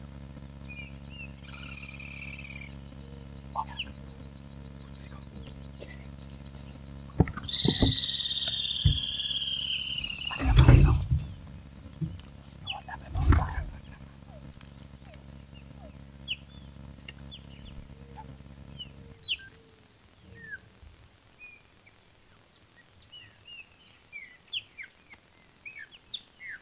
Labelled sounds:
Rufous-faced Crake (Laterallus xenopterus)
- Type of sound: alarm call
- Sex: male
- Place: Ribeirão Cristal, Cristalina-Goiás, Brazil
- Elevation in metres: 900
- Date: 2018-01-20 16:30
- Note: Indivíduo sobrevivendo numa nascente - veredas, com predominância de palmeiras tipo buriti ( Mauritia flexuosa ) e arbustivo tipo "pixirica ( Miconia burchellii) e forrageiras tipo capim-colchão. Área cercada da monocultura "soja'. Espécie condenada a desaparecer da área devido ao grande numero de agrotóxicos e gado na sua área. Com o biólogo, Kennedy Road